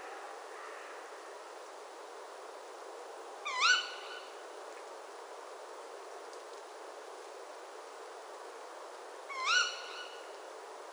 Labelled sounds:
Tawny Owl (Strix aluco)
- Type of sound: call